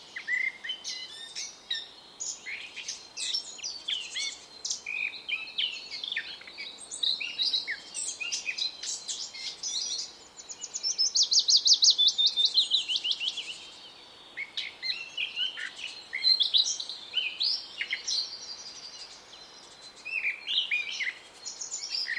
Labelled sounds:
Eurasian Blackcap (Sylvia atricapilla)
- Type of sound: song
- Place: Vallentunasjön, Täby, Stockholms län, Sweden
- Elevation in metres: 10
- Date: 2016-05-04 09:00
- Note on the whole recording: Unusual song type lacking the characteristic flute-like end notes. It could be denoted subsong or extended song. The bird was seen while singing. Another recording of the same bird can be found in XC321685. A recording of similar type of song from another Blackcap is found in XC112688